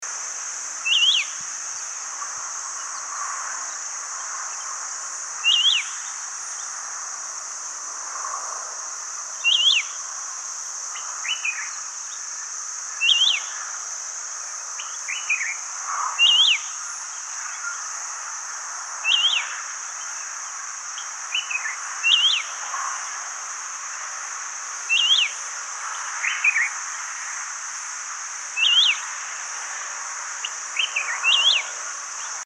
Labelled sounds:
Yellow-throated Longclaw (Macronyx croceus)
- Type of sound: call
- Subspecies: croceus
- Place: Shai Hills Reserve, Ghana
- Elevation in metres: 80
- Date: 2016-04-19